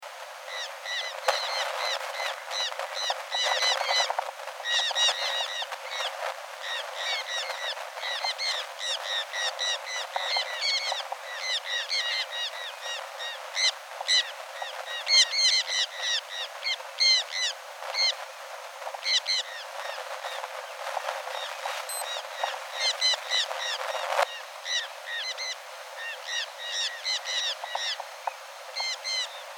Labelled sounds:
Jandaya Parakeet (Aratinga jandaya)
- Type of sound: flight call
- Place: Canaã dos Carajás, Canaã dos Carajás, Pará, Brazil
- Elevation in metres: 240
- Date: 2015-02-01 08:00